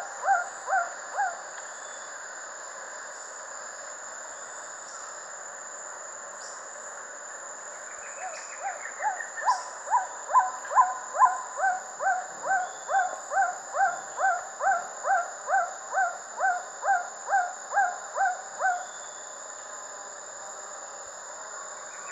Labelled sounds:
Black-tailed Trogon (Trogon melanurus)
- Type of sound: song